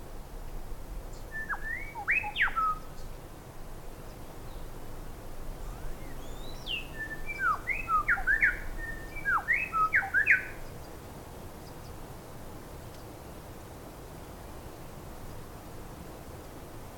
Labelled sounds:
Whiskered Wren (Pheugopedius mystacalis)